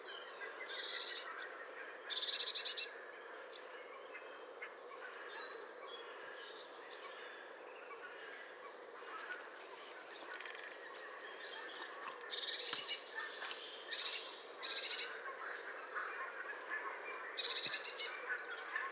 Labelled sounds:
Eurasian Blue Tit (Cyanistes caeruleus)
- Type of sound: call
- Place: Bernissart, Hainaut, Wallonie, Belgium
- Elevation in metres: 20
- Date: 2021-03-07 08:15